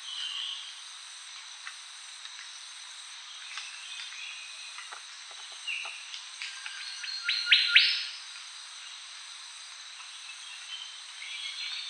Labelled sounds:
Mangrove Whistler (Pachycephala cinerea)
- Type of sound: song